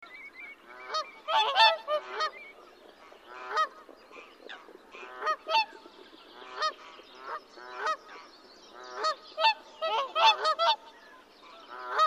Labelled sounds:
Canada Goose (Branta canadensis)
- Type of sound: call
- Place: Hornborgarsjön, Västergötland, Sweden
- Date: 2007-05-27